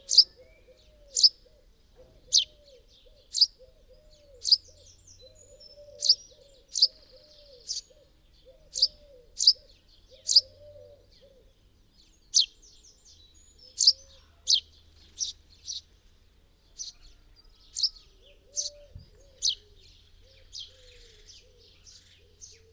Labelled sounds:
Eurasian Tree Sparrow (Passer montanus)
- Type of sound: call